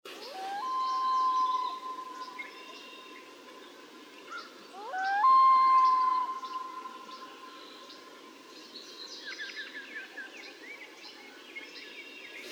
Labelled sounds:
Common Loon (Gavia immer)
- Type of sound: call
- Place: Long Lake, near Chetwynd, British Columbia, Canada
- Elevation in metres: 700
- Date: 2014-06-19 09:11